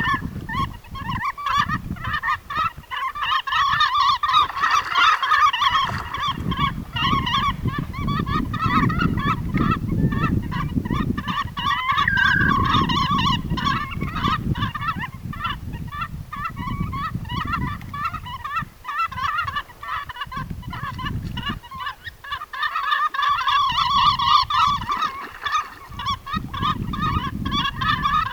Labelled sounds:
Hooded Grebe (Podiceps gallardoi)
- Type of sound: call